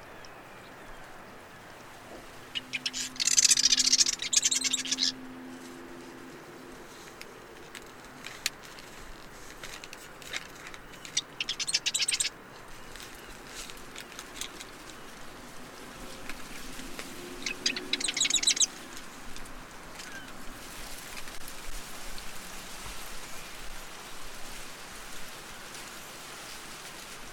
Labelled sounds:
Marsh Wren (Cistothorus palustris)